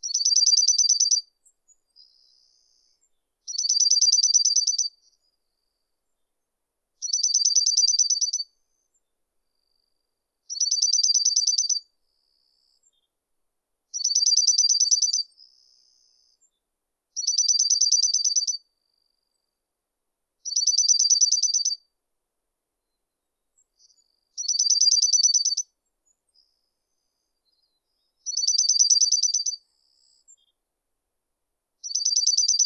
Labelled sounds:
Dark-eyed Junco (Junco hyemalis)
- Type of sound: song